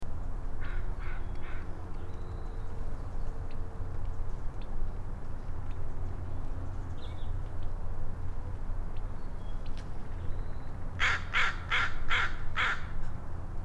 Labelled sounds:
American Crow (Corvus brachyrhynchos)
- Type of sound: call
- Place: Swan Lake, Victoria, Vancouver Island, BC, Canada
- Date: 2013-03-24 11:05